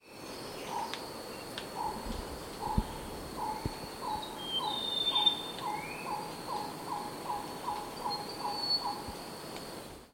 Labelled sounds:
Javan Owlet (Glaucidium castanopterum)
- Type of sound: call
- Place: Gede Pangrango National Park, West Java Province, Java, Indonesia
- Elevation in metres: 1700
- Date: 2015-03-01 06:30